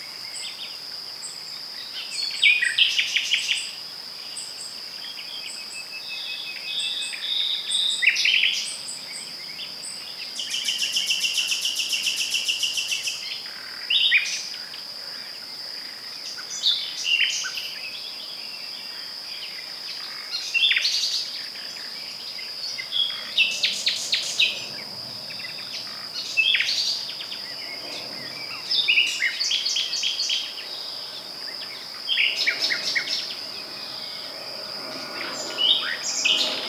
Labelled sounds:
Common Nightingale (Luscinia megarhynchos)
- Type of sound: song
- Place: Santiago (near Tavira), Tavira, Faro, Portugal
- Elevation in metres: 10
- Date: 2019-05-02 19:56